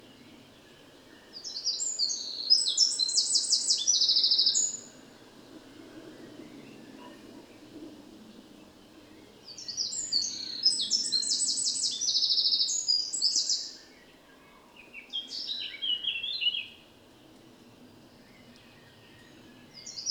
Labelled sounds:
Eurasian Wren (Troglodytes troglodytes)
- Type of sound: song
- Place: Bonrepos, Hautes-Pyrénées, Occitanie, France
- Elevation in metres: 500
- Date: 2018-05-16 07:00